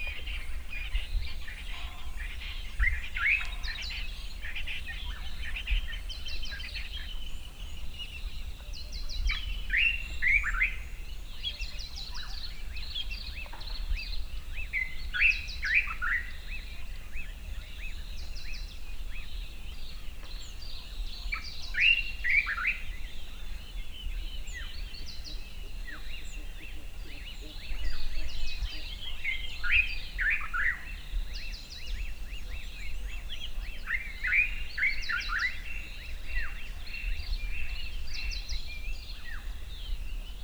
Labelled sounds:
Dark-capped Bulbul (Pycnonotus tricolor)
- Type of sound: song
- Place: Mpala Safari Lodge, South Africa
- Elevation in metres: 360
- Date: 2018-11-11 05:49